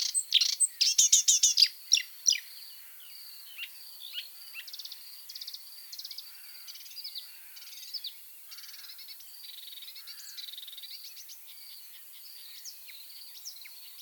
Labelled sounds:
Marsh Warbler (Acrocephalus palustris)
- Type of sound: song